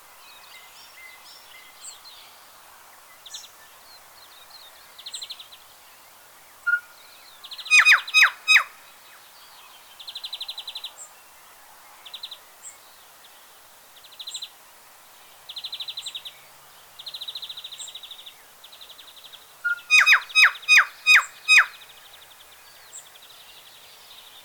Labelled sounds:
Tui (Prosthemadera novaeseelandiae)
- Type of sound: song